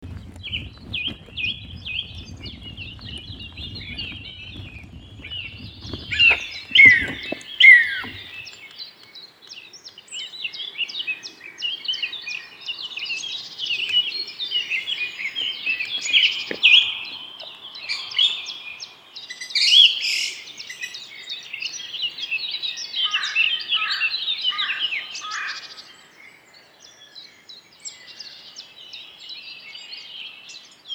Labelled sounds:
Song Thrush (Turdus philomelos)
- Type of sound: song
- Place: Bobingen / Schwettinger -in Bayern, Germany
- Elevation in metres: 516
- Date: 2019-07-14